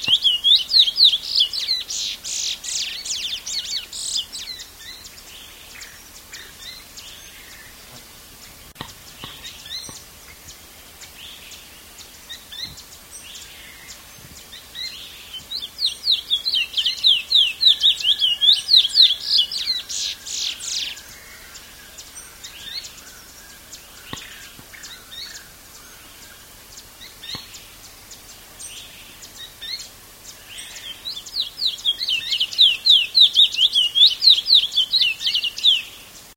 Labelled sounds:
Chestnut-bellied Seed Finch (Sporophila angolensis)
- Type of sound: song